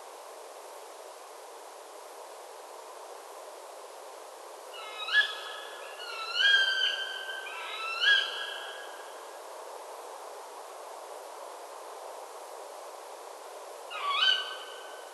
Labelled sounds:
Tawny Owl (Strix aluco)
- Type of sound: call